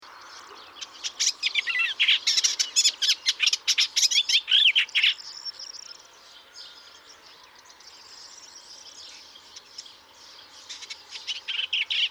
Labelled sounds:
Eastern Olivaceous Warbler (Iduna pallida)
- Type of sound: song
- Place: Lesbos Prefecture, North Aegean, Egeo, Greece
- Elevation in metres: 160
- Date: 2014-05-08 06:00